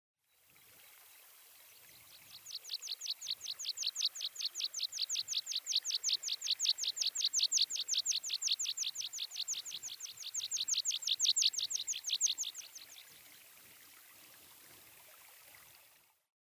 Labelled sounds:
Buff-bellied Pipit (Anthus rubescens)
- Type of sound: flight dislay
- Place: Beartooth Pass area, Park County, Wyoming, United States
- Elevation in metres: 3200
- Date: 2015-05-31 10:01
- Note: above treeline in alpine tundra